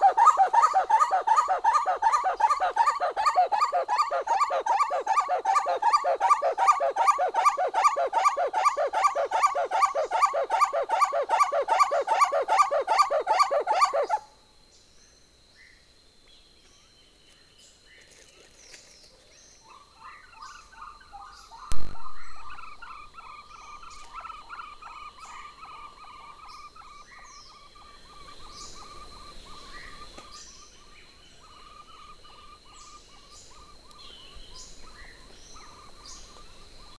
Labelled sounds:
Spot-winged Wood Quail (Odontophorus capueira)